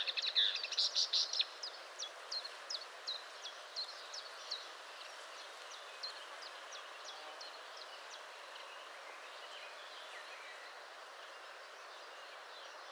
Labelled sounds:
Marsh Warbler (Acrocephalus palustris)
- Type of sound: song